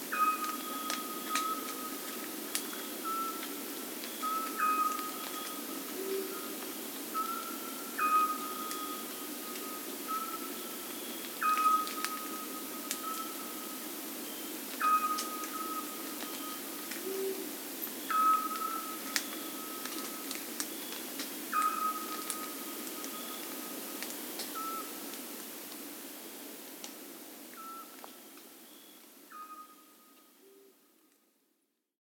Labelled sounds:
Eurasian Scops Owl (Otus scops)
- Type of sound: song